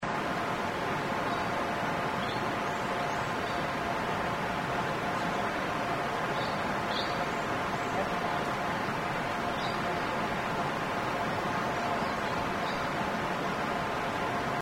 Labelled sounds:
Rusty-faced Parrot (Hapalopsittaca amazonina)
- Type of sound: song
- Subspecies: amazonina
- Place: Soata (Reserva de Aves para Amazilia castaneiventris y Macroagelaius), Colombia
- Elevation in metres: 2400
- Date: 2008-11-01 07:00